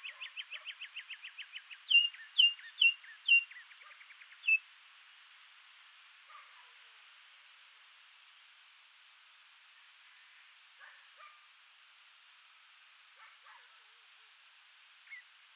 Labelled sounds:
Black-striped Sparrow (Arremonops conirostris)
- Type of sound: song